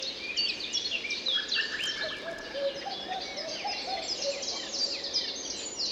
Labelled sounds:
Common Cuckoo (Cuculus canorus)
- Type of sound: call, song
- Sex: female, male
- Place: Dampierre-en-Yvelines, Yvelines, Île-de-France, France
- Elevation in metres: 100
- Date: 2020-05-14 05:30